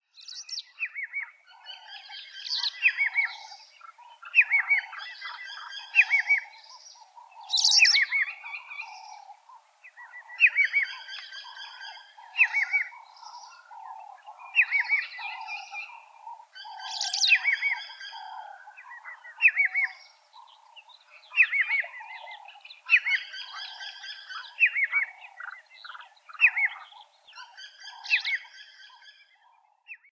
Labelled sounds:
Red-faced Mousebird (Urocolius indicus)
- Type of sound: call
- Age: adult
- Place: JB Marks Local Municipality (near Buffelsvallei), Southern DC, North West, South Africa
- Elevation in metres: 1400
- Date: 2021-07-10 08:00
- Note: Flock calling while flying